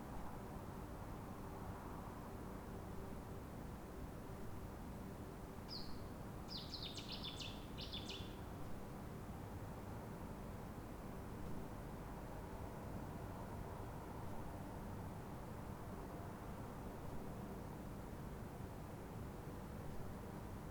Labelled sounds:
Cetti's Warbler (Cettia cetti)
- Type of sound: song